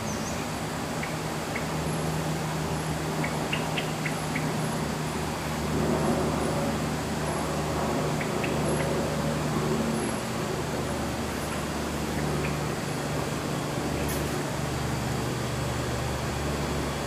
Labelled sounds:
Pale Thrush (Turdus pallidus)
- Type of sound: call